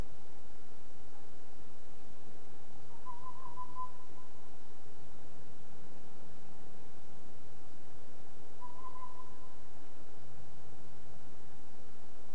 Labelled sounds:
Boreal Owl (Aegolius funereus)
- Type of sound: song
- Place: Gotska Sandön, Gotland, Gotlands län, Sweden
- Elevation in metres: 20
- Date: 2021-05-02 21:40